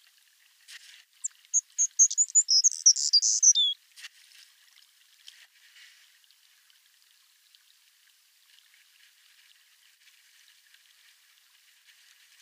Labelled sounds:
Savannah Sparrow (Passerculus sandwichensis)
- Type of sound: song